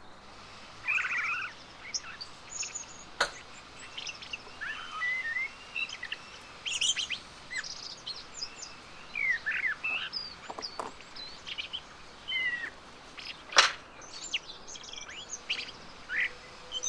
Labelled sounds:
Common Blackbird (Turdus merula)
- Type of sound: subsong